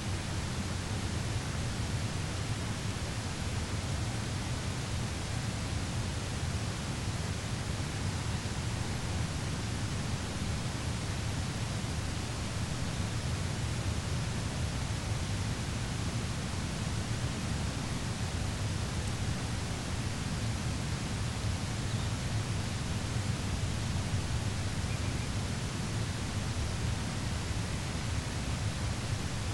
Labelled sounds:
Eurasian Whimbrel (Numenius phaeopus)
- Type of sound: nocturnal flight call